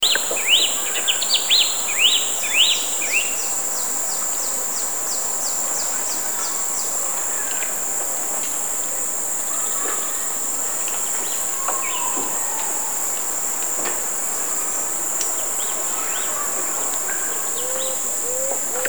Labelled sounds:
Black-browed Triller (Lalage atrovirens)
- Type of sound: song
- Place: Nymbokrang, Indonesia
- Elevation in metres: 49
- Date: 2019-08-19 15:40